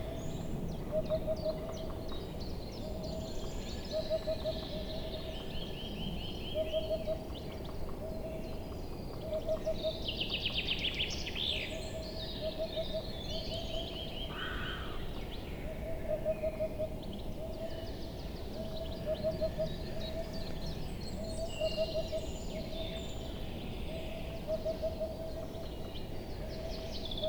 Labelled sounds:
Eurasian Hoopoe (Upupa epops)